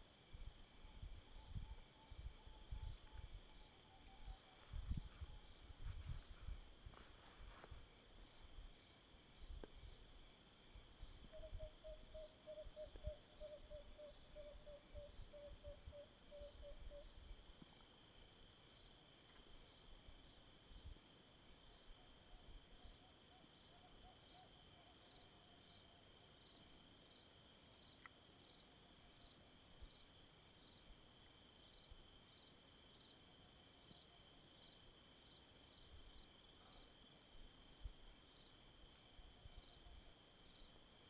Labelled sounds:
Whiskered Screech Owl (Megascops trichopsis)
- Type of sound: song